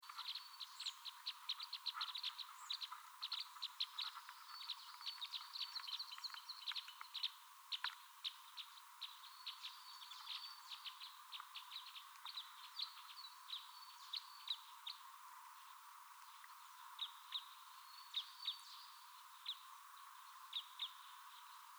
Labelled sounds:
Red Crossbill (Loxia curvirostra)
- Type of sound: call, flight call
- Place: Naturpark Stromberg-Heuchelberg, Baden-Württemberg, Germany
- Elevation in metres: 420
- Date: 2014-02-01 11:00
- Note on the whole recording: Type C, D, X flight calls. Type X excitement calls